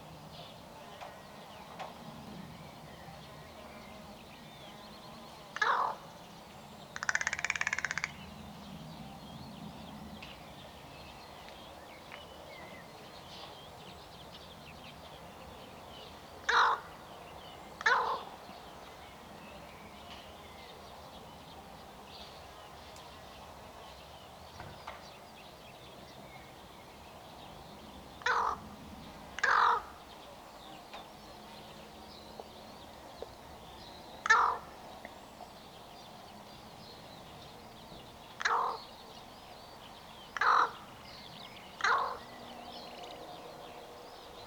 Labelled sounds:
Hooded Crow (Corvus cornix)
- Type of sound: call